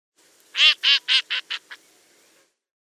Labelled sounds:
Eurasian Teal (Anas crecca)
- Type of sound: call
- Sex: female
- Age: adult
- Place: Raszyn Ponds, Raszyn, Pruszków County, Masovian Voivodeship, Poland
- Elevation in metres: 100
- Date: 2016-04-03 12:00